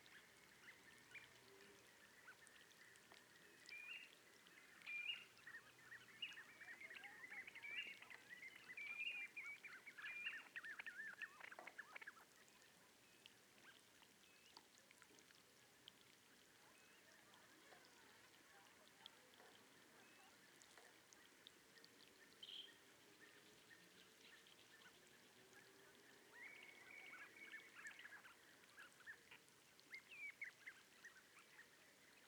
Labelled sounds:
Common Ringed Plover (Charadrius hiaticula)